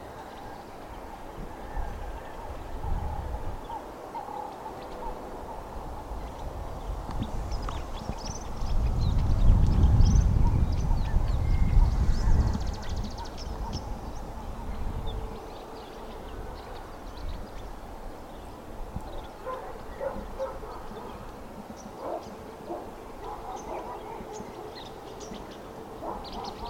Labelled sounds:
Orange River White-eye (Zosterops pallidus)
- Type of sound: call
- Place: Leeuberg Wes, Ferreira, Free State, South Africa
- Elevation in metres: 1500
- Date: 2020-07-25 17:00